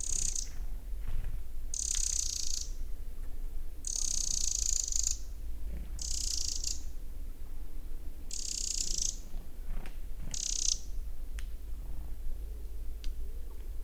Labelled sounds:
Eurasian Wren (Troglodytes troglodytes)